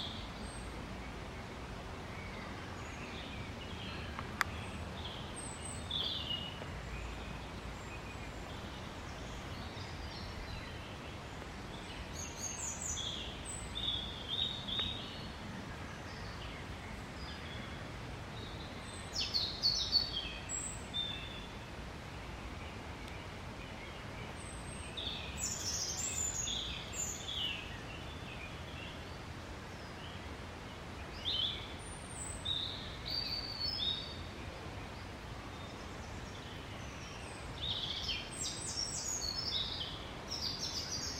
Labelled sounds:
European Robin (Erithacus rubecula)
- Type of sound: song